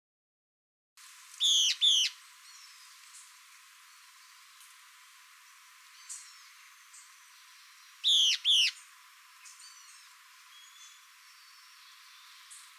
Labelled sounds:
Euler's Flycatcher (Lathrotriccus euleri)
- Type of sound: song
- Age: adult
- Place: Serra do Arrepio, Brazil
- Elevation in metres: 950
- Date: 2020-08-06 7:13